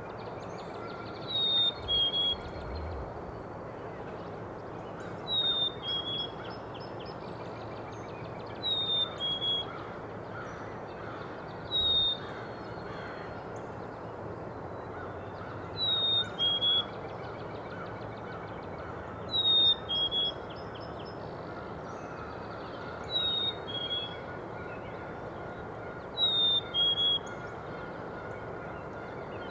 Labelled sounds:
Black-capped Chickadee (Poecile atricapillus)
- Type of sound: song